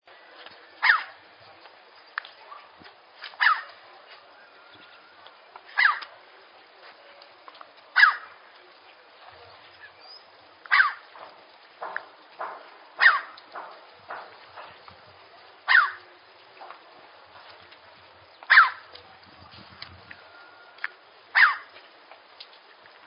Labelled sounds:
Red-billed Chough (Pyrrhocorax pyrrhocorax)
- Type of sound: call
- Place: East Sikkim, Sikkim, India
- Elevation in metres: 4000
- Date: 2019-04-17 10:40